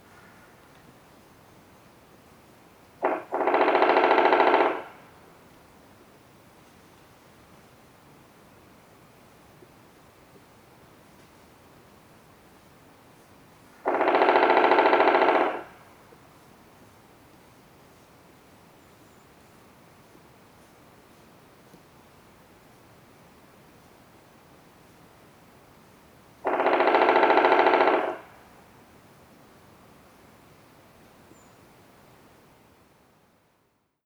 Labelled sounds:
Eurasian Three-toed Woodpecker (Picoides tridactylus)
- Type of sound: drumming